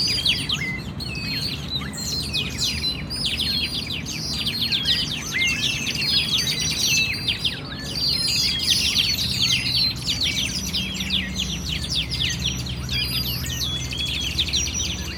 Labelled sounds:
Scrub Blackbird (Dives warczewiczi)